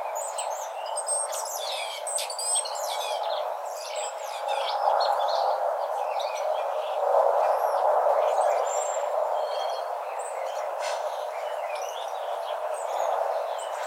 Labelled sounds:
Great Tit (Parus major)
- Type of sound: song